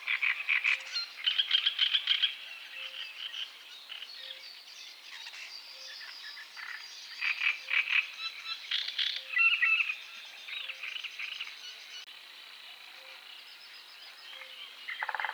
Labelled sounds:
Great Reed Warbler (Acrocephalus arundinaceus)